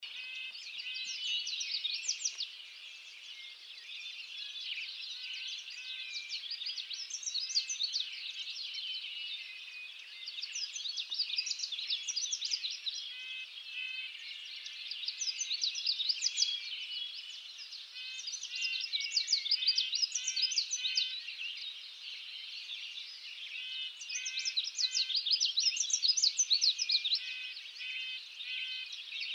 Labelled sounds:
Red-faced Warbler (Cardellina rubrifrons)
- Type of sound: call, dawn song
- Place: Twilight Campground, Pinaleno Mountains, Graham County, Arizona, United States
- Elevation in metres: 2300
- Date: 2016-05-20 05:13
- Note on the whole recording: Individual No 2, 1st recording